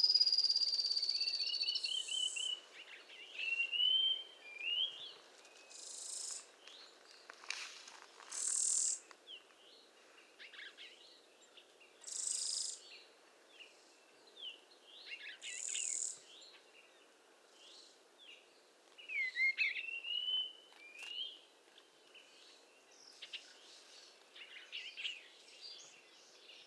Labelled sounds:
White-striped Woodcreeper (Lepidocolaptes leucogaster)
- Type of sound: song